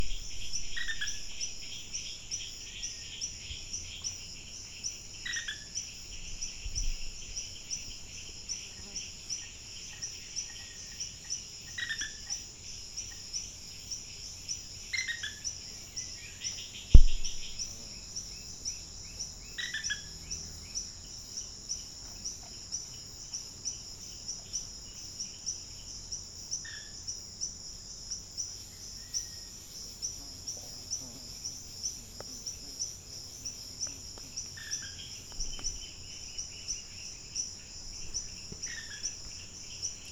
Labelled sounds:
Flammulated Bamboo Tyrant (Hemitriccus flammulatus)
- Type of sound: song
- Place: Peru
- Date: 2008-08-11